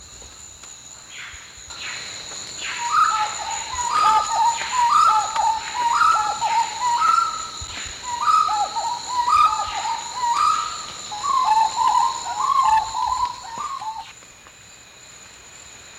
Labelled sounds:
Starred Wood Quail (Odontophorus stellatus)
- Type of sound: song
- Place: Tambopata Researh Center, Peru
- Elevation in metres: 250
- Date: 2007-07-26 14:30